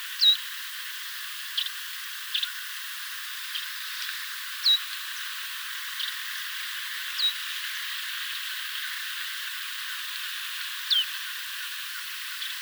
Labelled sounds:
Bolivian Blackbird (Oreopsar bolivianus)
- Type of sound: call